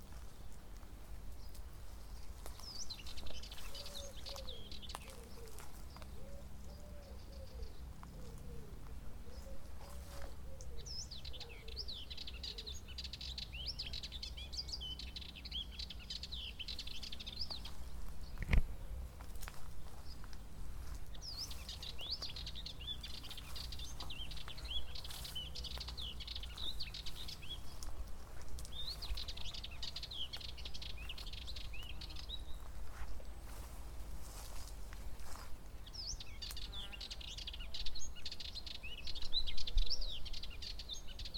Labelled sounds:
Sardinian Warbler (Curruca melanocephala)
- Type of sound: song